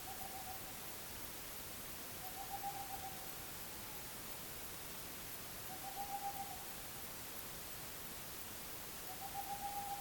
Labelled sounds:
Boreal Owl (Aegolius funereus)